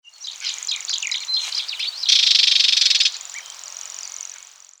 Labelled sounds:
Barred Warbler (Curruca nisoria)
- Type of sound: call
- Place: Astana, Kazakhstan
- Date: 2007-05-25